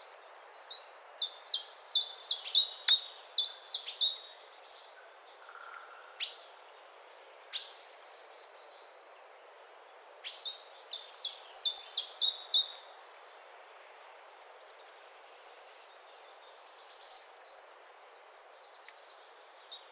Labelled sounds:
Common Chiffchaff (Phylloscopus collybita)
- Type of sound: song